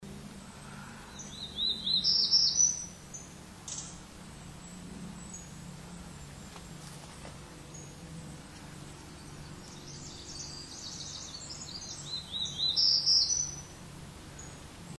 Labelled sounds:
Townsend's Warbler (Setophaga townsendi)
- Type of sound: song
- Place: Telus tower trail, Calvert Island, BC, Canada
- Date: 2012-06-13 11:53